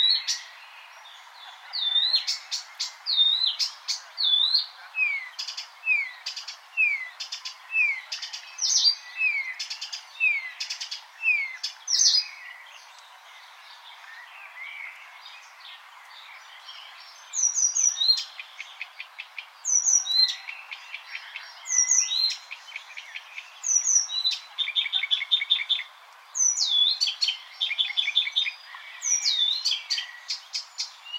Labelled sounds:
Blyth's Reed Warbler (Acrocephalus dumetorum)
- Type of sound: song